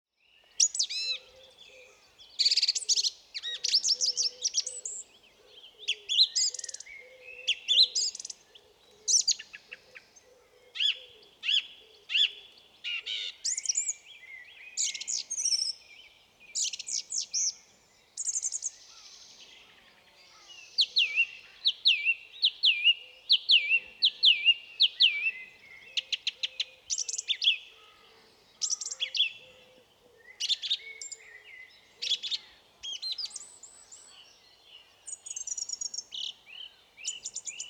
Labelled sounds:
Song Thrush (Turdus philomelos)
- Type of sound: song
- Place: Saint-Jean, Cordes-sur-Ciel, Tarn, Occitanie, France
- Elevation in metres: 220
- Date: 2023-03-29 19:55
- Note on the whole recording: High-pass filtered. sd702 + pro mini parabolic + pip mic (em172) + vxlr pro